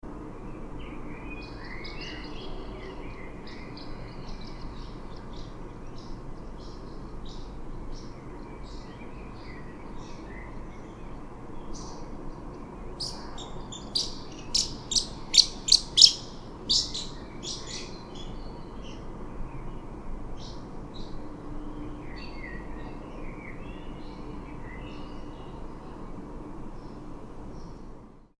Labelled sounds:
Eurasian Woodcock (Scolopax rusticola)
- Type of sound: call
- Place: Pihlajamäki, Helsinki, Uusimaa, Finland
- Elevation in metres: 40
- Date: 2021-03-25 04:37